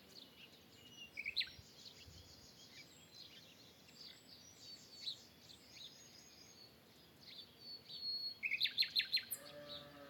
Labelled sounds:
Common Nightingale (Luscinia megarhynchos)
- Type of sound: song